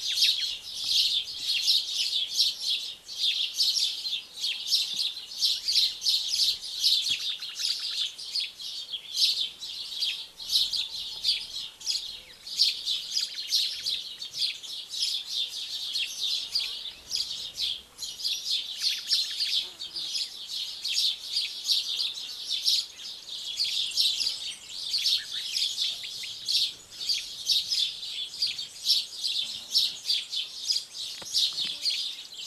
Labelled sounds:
House Sparrow (Passer domesticus)